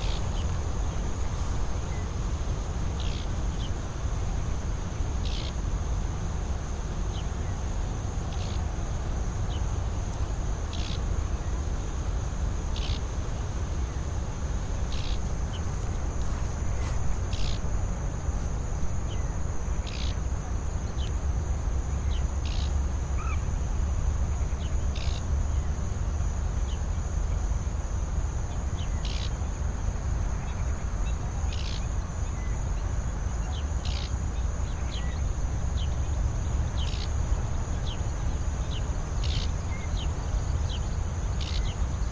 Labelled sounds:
Eurasian Reed Warbler (Acrocephalus scirpaceus)
- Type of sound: call